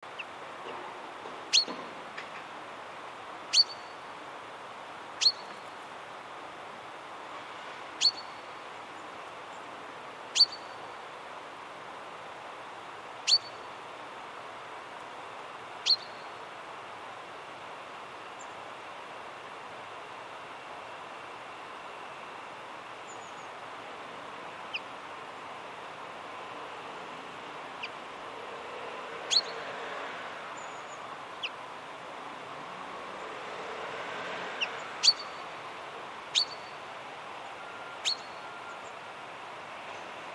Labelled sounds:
Common Chaffinch (Fringilla coelebs)
- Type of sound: flight call
- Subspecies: gengleri
- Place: Bromley-by-Bow, London, United Kingdom